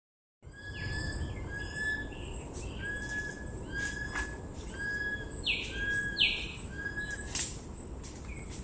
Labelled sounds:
Changeable Hawk-Eagle (Nisaetus cirrhatus)
- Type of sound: call
- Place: Singapore
- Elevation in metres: 40
- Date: 2019-11-18 07:30